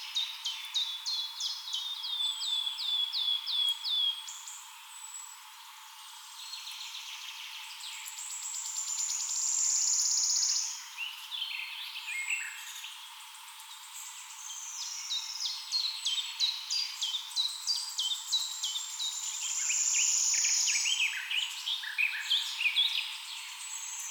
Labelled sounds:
Wood Warbler (Phylloscopus sibilatrix)